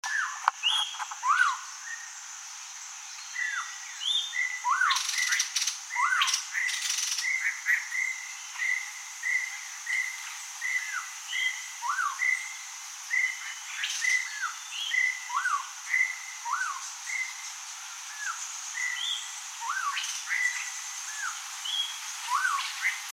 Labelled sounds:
Red-billed Scimitar Babbler (Pomatorhinus ochraceiceps)
- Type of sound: call
- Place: Tambon Nam Nao, Amphoe Nam Nao, Chang Wat Phetchabun, Thailand
- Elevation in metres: 850
- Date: 2017-02-09 10:30